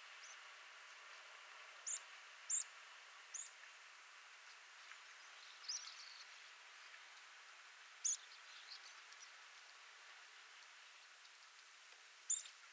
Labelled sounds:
European Rock Pipit (Anthus petrosus)